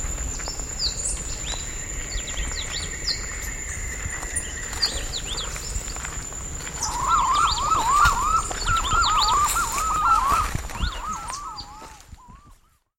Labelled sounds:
Purple-throated Fruitcrow (Querula purpurata)
- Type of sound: call